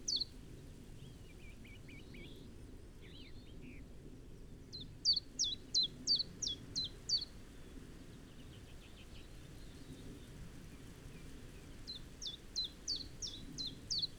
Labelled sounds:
Common Chiffchaff (Phylloscopus collybita)
- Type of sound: song